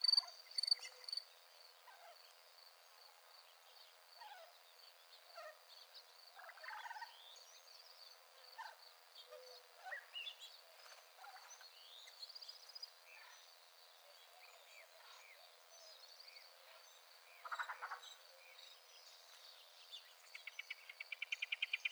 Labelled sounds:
Curve-billed Thrasher (Toxostoma curvirostre)
- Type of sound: call